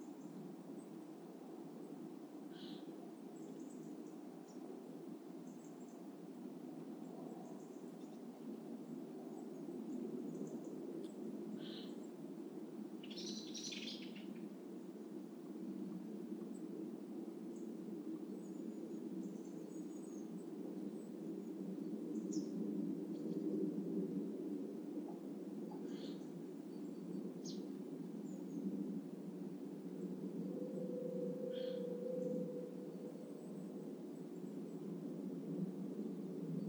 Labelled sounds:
Marsh Tit (Poecile palustris)
- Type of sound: call